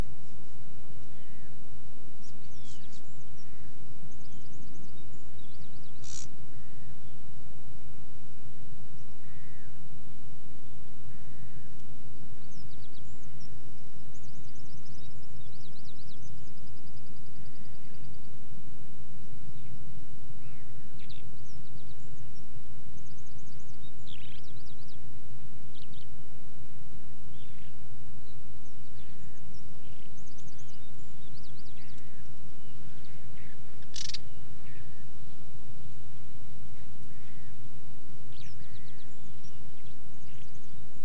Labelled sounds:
Sedge Warbler (Acrocephalus schoenobaenus)
- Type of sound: call
- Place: Carne, Wexford, County Wexford, Ireland
- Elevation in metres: 0
- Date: 2022-07-07 07:30